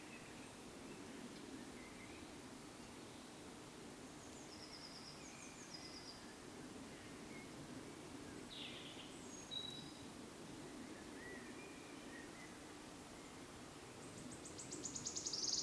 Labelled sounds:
Wood Warbler (Phylloscopus sibilatrix)
- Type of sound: song